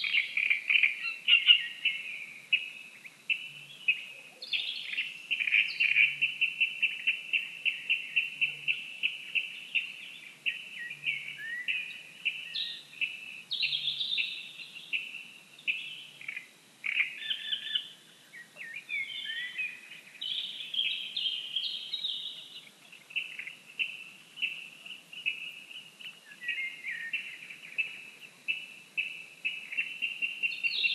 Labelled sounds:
Water Rail (Rallus aquaticus)
- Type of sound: song